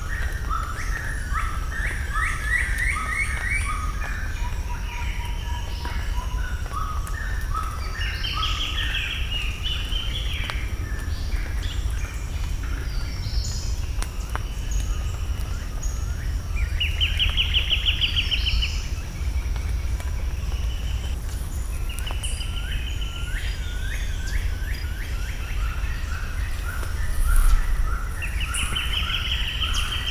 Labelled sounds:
Grey-cowled Wood Rail (Aramides cajaneus)
- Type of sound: song